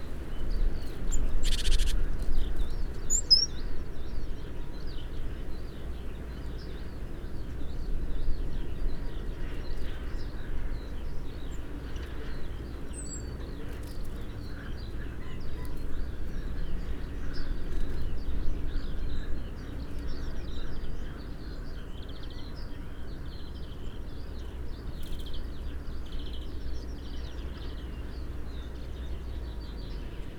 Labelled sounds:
Great Tit (Parus major)
- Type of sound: call